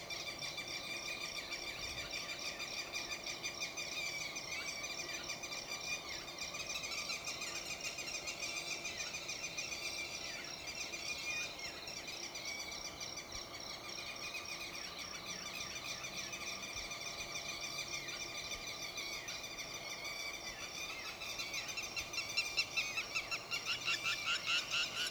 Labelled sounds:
Red-wattled Lapwing (Vanellus indicus)
- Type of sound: alarm call